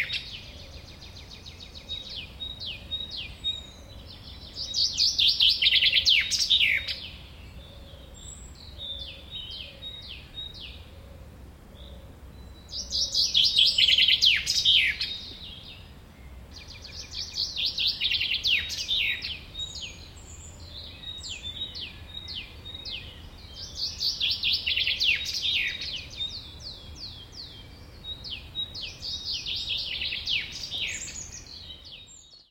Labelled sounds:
Common Chaffinch (Fringilla coelebs)
- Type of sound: song